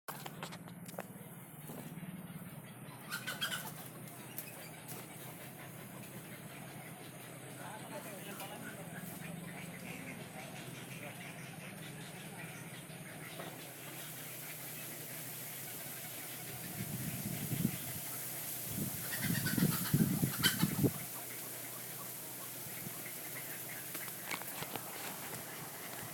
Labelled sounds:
Asian Openbill (Anastomus oscitans)
- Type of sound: begging call, call
- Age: adult, juvenile, nestling
- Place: Madhaiganj, Bardhaman, West Bengal, India
- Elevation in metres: 90
- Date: 2017-10-02 10:17